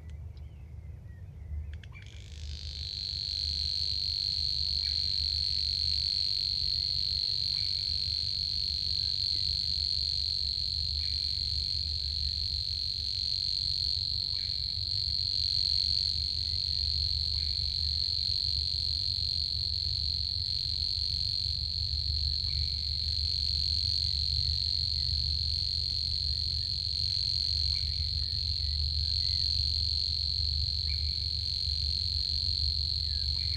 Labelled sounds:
Savi's Warbler (Locustella luscinioides)
- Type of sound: song